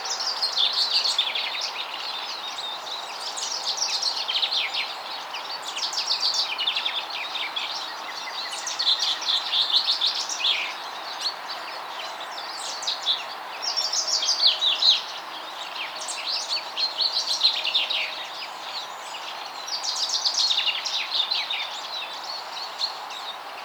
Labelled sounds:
Common Chaffinch (Fringilla coelebs)